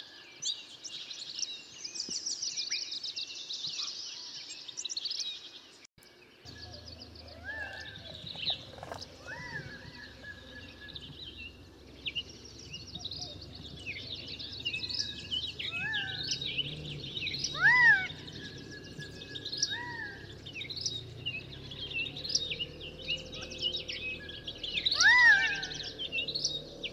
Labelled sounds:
Vermilion Flycatcher (Pyrocephalus obscurus)
- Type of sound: dawn song